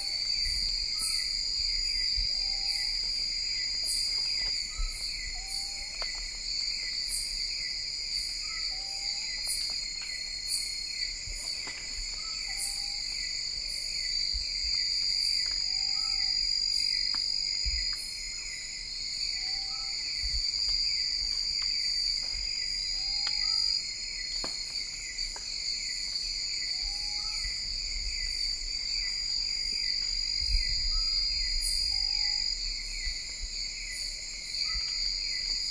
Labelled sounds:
Sunda Frogmouth (Batrachostomus cornutus)
- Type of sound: song